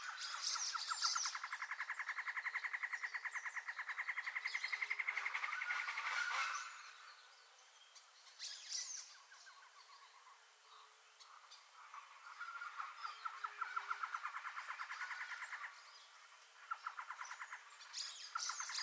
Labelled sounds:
Citreoline Trogon (Trogon citreolus)
- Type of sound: song
- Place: Panuco Road, KM248.8 off Durango Highway, Sinaloa, Mexico
- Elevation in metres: 641
- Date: 2010-05-13 10:20
- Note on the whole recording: male responding to another male singing in distance